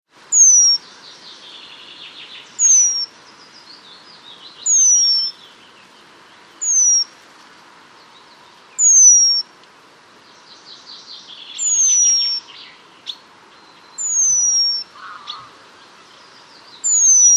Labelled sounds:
Eurasian Penduline Tit (Remiz pendulinus)
- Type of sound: Call
- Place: Bårby, Öland, Sweden
- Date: 2009-05-21 11:00
- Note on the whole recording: Windy trees in background